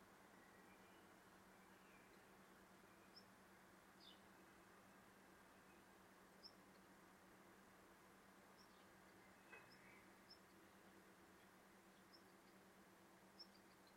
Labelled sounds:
Black Redstart (Phoenicurus ochruros)